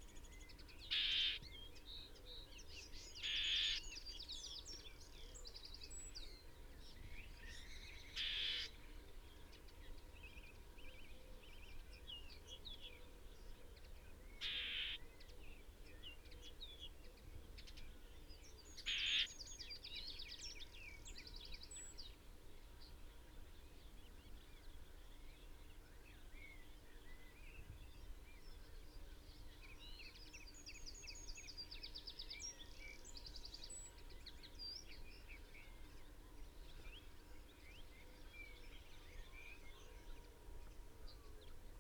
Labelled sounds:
Common Whitethroat (Curruca communis)
- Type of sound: call